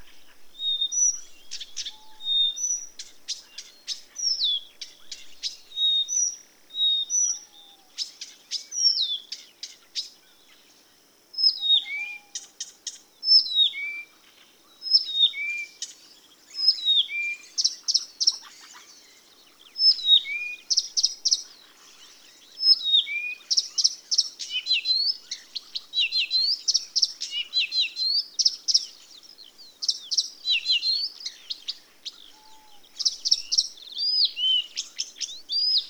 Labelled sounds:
Blyth's Reed Warbler (Acrocephalus dumetorum)